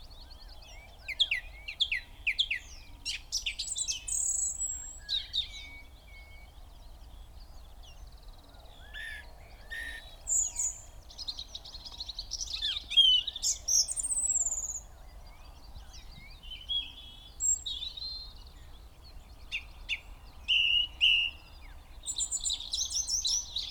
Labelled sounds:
Song Thrush (Turdus philomelos)
- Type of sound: song